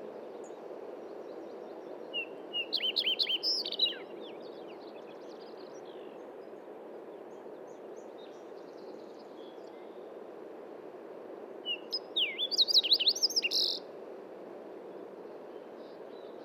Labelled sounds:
Thick-billed Fox Sparrow (Passerella megarhyncha)
- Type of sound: song